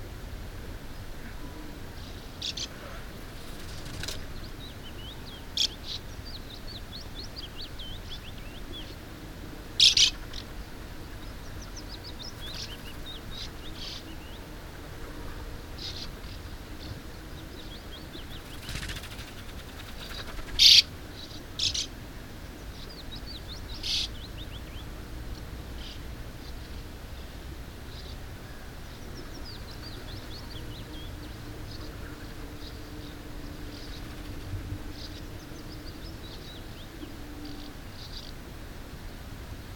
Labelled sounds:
Sand Martin (Riparia riparia)